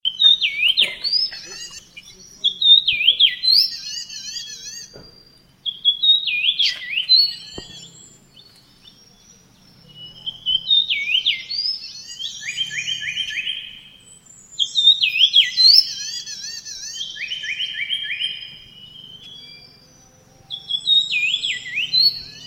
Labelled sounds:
Yunnan Fulvetta (Alcippe fratercula)
- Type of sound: song
- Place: Doi Inthanon, Thailand
- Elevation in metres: 1800
- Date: 2013-02-03 08:00